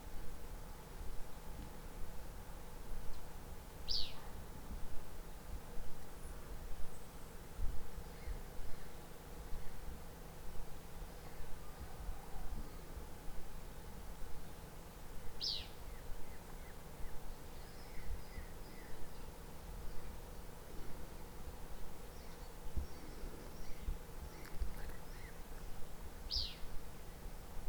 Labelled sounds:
Mountain Elaenia (Elaenia frantzii)
- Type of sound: call, song
- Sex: male
- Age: adult
- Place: Reserva Guaquira, Vereda Pueblo Nuevo, Ubaque, Cundinamarca, Colombia
- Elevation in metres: 2800
- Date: 2020-01-06 07:30
- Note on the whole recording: Male heard on forest edge near the ground , I think that is different to the previous cataloged male